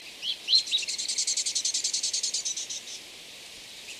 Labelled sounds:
Rusty-crowned Tit-Spinetail (Leptasthenura pileata)
- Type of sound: call
- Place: Llanganuco lake area, Ancash, Peru
- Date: 2008-07-25 07:00
- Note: ID certainty 100%. (Archiv. tape 532 side A track 27 seq. A)